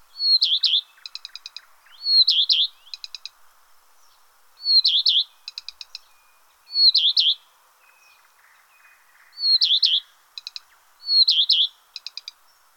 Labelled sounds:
Blyth's Reed Warbler (Acrocephalus dumetorum)